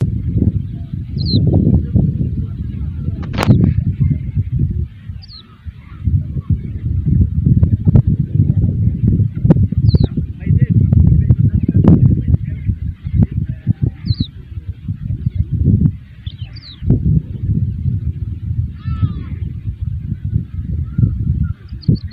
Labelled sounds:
Red-capped Lark (Calandrella cinerea)
- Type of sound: call
- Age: adult
- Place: Bandas area, Naivasha, Kenya
- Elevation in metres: 1900
- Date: 2021-08-12 16:45
- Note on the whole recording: near the lake shore,a little bit windy